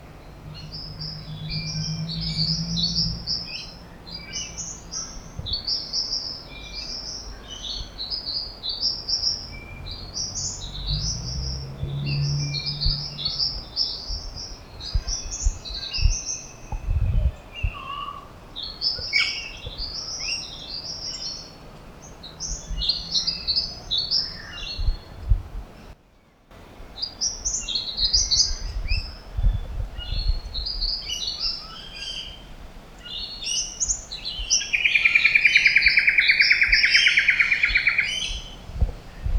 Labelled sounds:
Brown Gerygone (Gerygone mouki)
- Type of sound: song
- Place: Witches Falls, Tamborine NP Qld, Australia
- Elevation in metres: 440
- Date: 2023-10-01 07:00